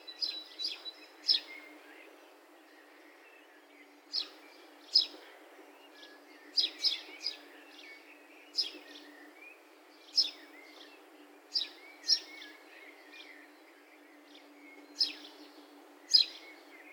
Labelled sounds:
House Sparrow (Passer domesticus)